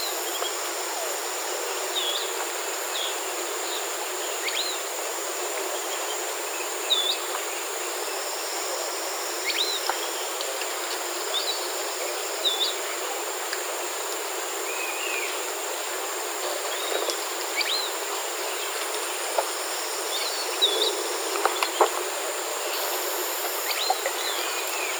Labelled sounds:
Amazonian Scrub Flycatcher (Sublegatus obscurior)
- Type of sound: day song?